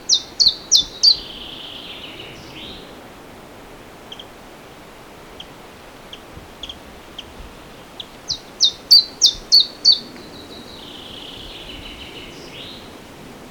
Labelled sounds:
Iberian Chiffchaff (Phylloscopus ibericus)